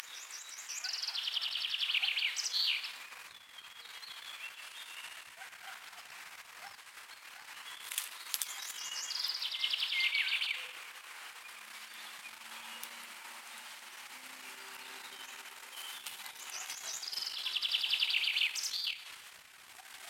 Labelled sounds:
Common Chaffinch (Fringilla coelebs)
- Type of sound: song
- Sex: male
- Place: Verkių seniūnija (near Vilnius), Vilniaus miesto savivaldybė, Vilnius County, Lithuania
- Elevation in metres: 120
- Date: 2014-06-15 16:09
- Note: Conifer woodland border, near a small stream